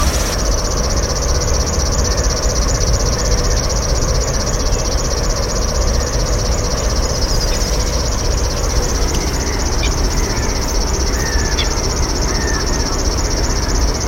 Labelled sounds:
River Warbler (Locustella fluviatilis)
- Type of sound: song
- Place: Oset, Örebro, Sweden
- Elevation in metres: 20
- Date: 2018-06-07 23:30